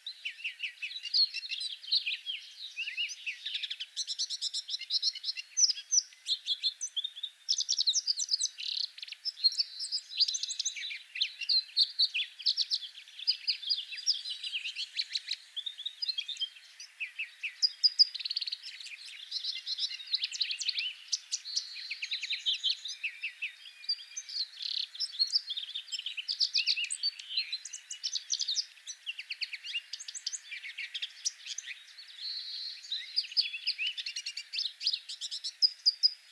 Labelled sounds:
Lawrence's Goldfinch (Spinus lawrencei)
- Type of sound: song